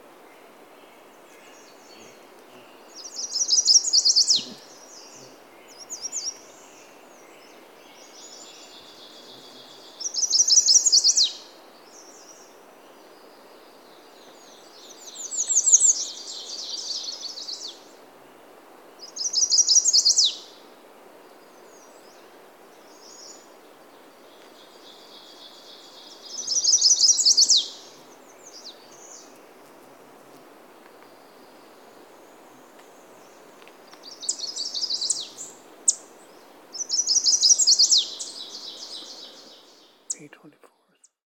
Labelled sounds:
Chestnut-sided Warbler (Setophaga pensylvanica)
- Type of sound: song